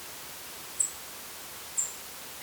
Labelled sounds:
Song Thrush (Turdus philomelos)
- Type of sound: nocturnal flight call
- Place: Urbanização Mato Santo Espírito, Tavira, Faro, Portugal
- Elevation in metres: 30
- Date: 2020-10-25 04:07